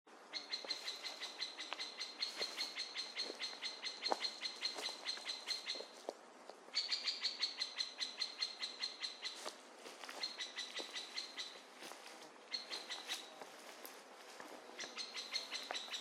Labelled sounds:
Middle Spotted Woodpecker (Dendrocoptes medius)
- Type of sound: call
- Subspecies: medius
- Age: adult
- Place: Accettura, Provincia di Matera, Basilicata, Italy
- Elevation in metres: 1000
- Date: 2022-09-06 09:30